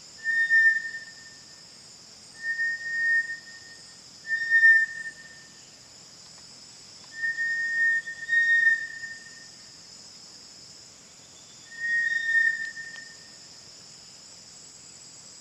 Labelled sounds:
Cinereous Tinamou (Crypturellus cinereus)